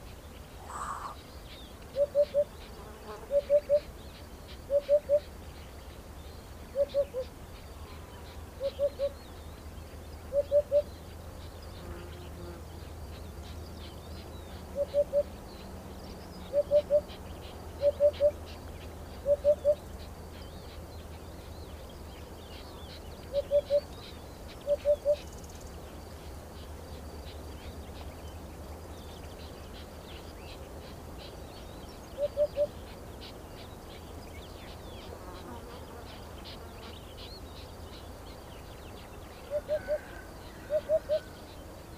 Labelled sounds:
Eurasian Hoopoe (Upupa epops)
- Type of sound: song